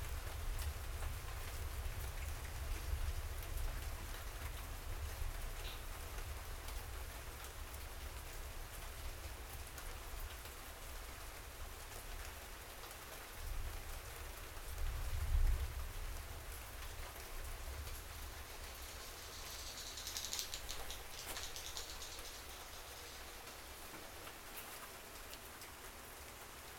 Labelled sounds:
Ameline Swiftlet (Aerodramus amelis)
- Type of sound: masl approx echo location